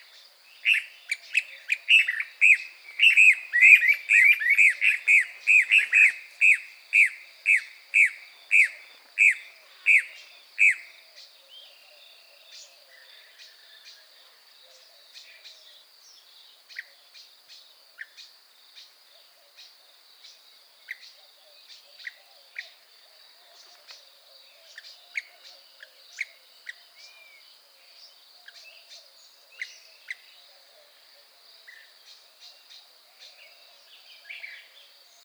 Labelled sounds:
Brown-crested Flycatcher (Myiarchus tyrannulus)